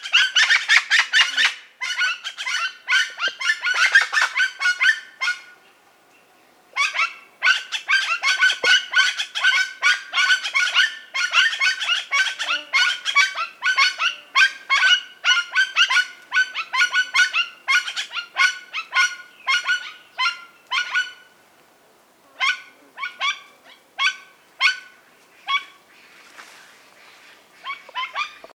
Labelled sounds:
Rufous-headed Chachalaca (Ortalis erythroptera)
- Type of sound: call